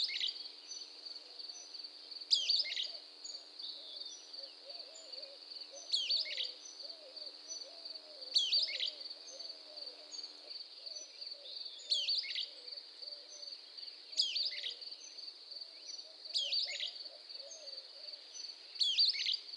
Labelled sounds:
Sulphur-bellied Flycatcher (Myiodynastes luteiventris)